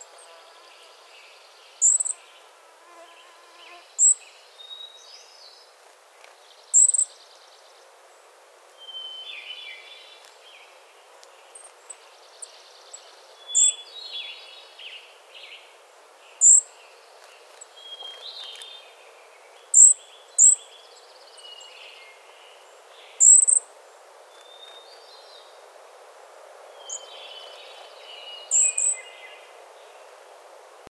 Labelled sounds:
Golden-crowned Kinglet (Regulus satrapa)
- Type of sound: call